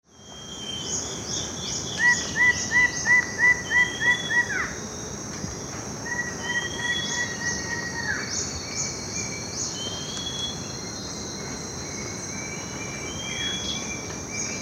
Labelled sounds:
Plain-winged Antshrike (Thamnophilus schistaceus)
- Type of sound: duet
- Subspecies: capitalis
- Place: Morona-Santiago: e-slope Cord. de Cutucú: Unnsuants, Ecuador
- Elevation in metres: 650
- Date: 2002-01-20 06:53